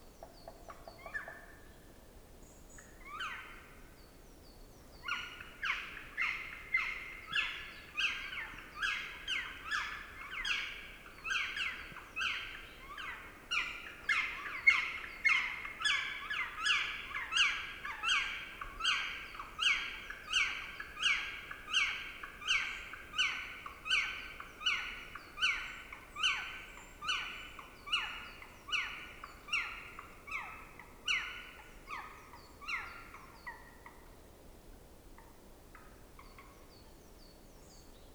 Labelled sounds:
Black Woodpecker (Dryocopus martius)